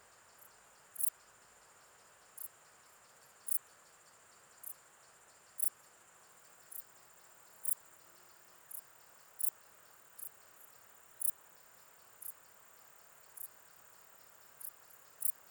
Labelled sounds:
Dark Bush-cricket (Pholidoptera griseoaptera)
- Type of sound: calling song